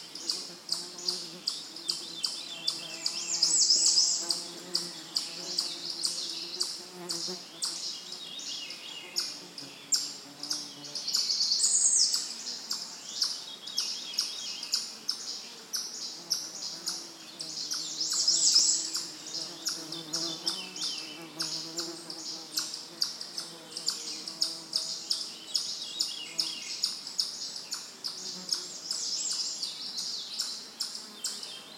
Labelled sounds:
American Redstart (Setophaga ruticilla)
- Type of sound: song